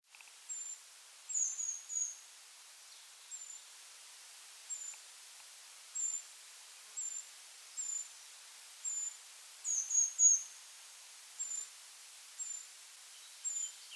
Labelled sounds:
Brown Creeper (Certhia americana)
- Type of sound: call
- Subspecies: zelotes
- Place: Bluff Lake, San Bernardino Mountains, San Bernardino, California, United States
- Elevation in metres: 2300
- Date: 1995-06-22
- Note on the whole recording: mostly one-note calls (young bird?), also some two- and three-note vocalizations, apparently from a different bird, which I did not realize at the time